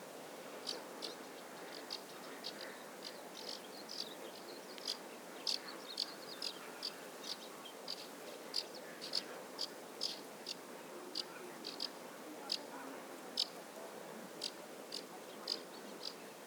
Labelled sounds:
Rock Martin (Ptyonoprogne fuligula)
- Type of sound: flight call